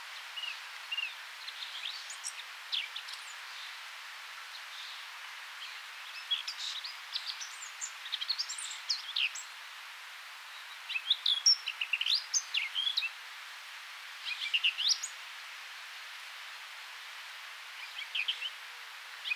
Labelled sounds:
Eurasian Blackcap (Sylvia atricapilla)
- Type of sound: song